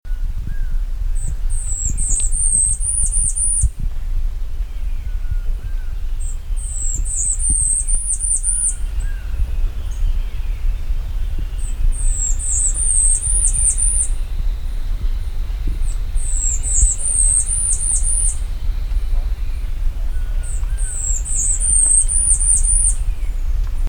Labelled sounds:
Tanager Finch (Oreothraupis arremonops)
- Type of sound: song
- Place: Bellavista, Tandayapa, Ecuador
- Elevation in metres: 2200
- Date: 2003-02-08 8:00